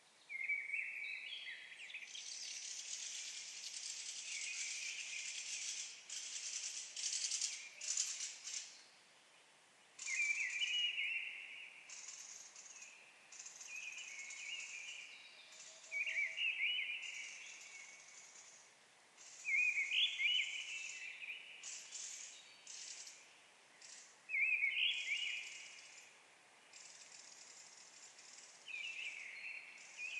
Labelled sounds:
Mistle Thrush (Turdus viscivorus)
- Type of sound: alarm call, song
- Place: Stolowe Mts. NP, Kudowa-Zdrój, kłodzki, Województwo dolnośląskie, Poland
- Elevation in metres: 750
- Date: 2019-05-14 21:10
- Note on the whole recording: spruce forest near the stream, exciting for Boreal Owl present (2 calls) with Black Bird